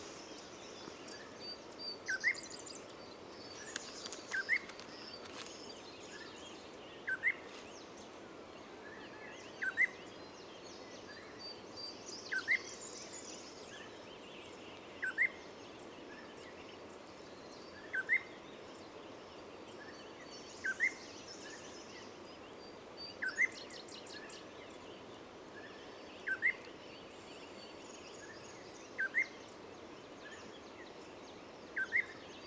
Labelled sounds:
Spot-breasted Scimitar Babbler (Erythrogenys mcclellandi)
- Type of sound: call, song
- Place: Fakim, Kiphire, Nagaland, India
- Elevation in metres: 1720
- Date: 2014-04-11 05:30